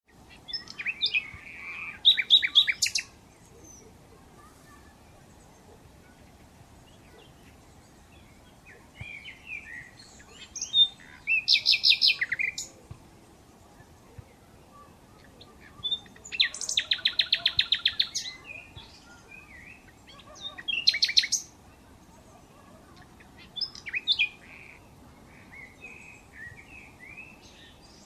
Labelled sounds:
Common Nightingale (Luscinia megarhynchos)
- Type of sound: song
- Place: Handschuhsheimer Feld, (near Heidelberg), Baden-Württemberg, Germany
- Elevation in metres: 110
- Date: 2019-05-22 18:15
- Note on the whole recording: Human sounds